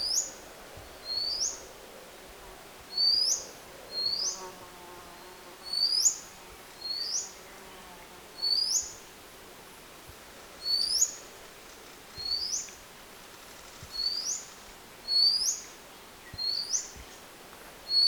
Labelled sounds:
Spot-throat (Modulatrix stictigula)
- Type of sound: call